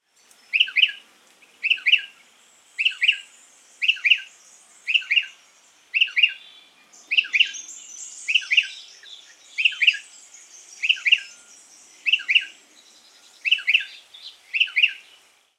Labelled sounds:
Striated Pardalote (Pardalotus striatus)
- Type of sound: song
- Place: Cecil Hoskins Nature Reserve, Bowral, New South Wales, Australia
- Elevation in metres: 650
- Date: 2015-10-09 13:30